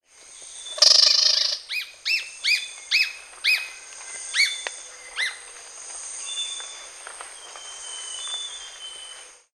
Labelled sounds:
Brownish Twistwing (Cnipodectes subbrunneus)
- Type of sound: call
- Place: Darien Cana, Panama
- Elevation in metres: 600
- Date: 1995-04-15
- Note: ID certainty 100%. (Archiv. tape 28 side A track 21 seq. A)